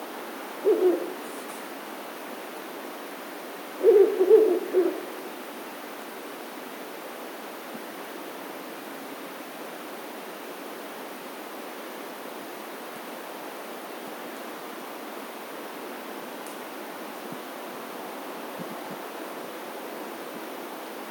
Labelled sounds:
Ural Owl (Strix uralensis)
- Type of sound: song
- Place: Lake Miike, Miyazaki, Japan
- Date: 2019-12-12 18:22